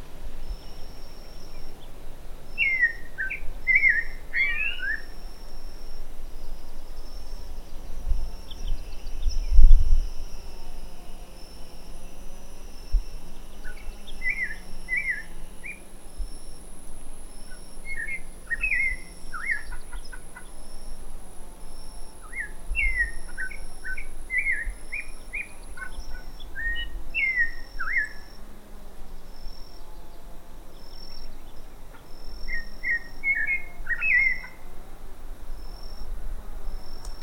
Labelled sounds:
Clay-colored Thrush (Turdus grayi)